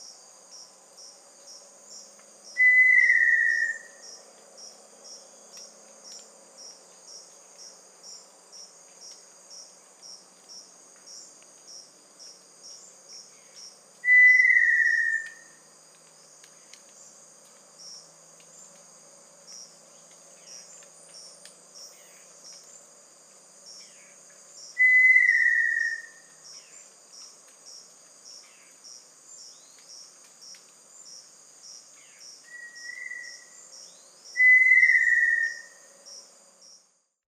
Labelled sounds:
Little Tinamou (Crypturellus soui)
- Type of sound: song